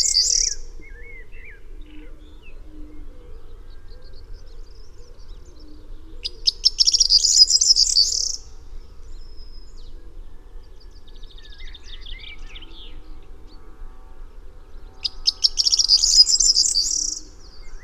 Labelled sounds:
Corn Bunting (Emberiza calandra)
- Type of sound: song